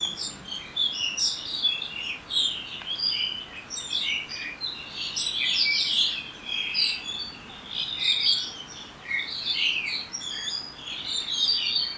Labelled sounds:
Black-collared Starling (Gracupica nigricollis)
- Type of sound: song
- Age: adult
- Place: Benchakitti Park (near Bangkok), Khlong Toei, Krung Thep Maha Nakhon, Thailand
- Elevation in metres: 0
- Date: 2023-11-29 12:47